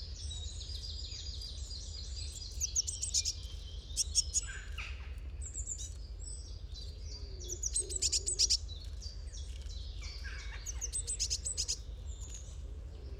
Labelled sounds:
Eurasian Blue Tit (Cyanistes caeruleus)
- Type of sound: call